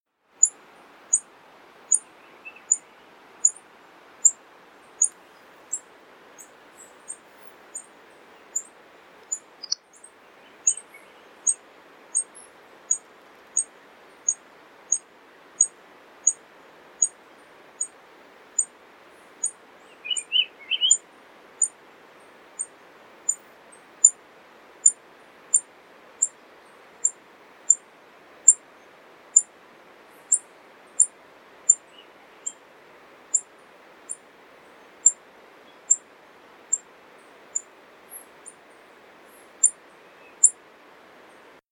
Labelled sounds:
White-tailed Emerald (Microchera chionura)
- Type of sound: call
- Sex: female
- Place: Cloudbridge Nature Reserve, Rivas, Pérez Zeledón, San José, Costa Rica
- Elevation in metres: 1600
- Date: 2016-09-03 10:00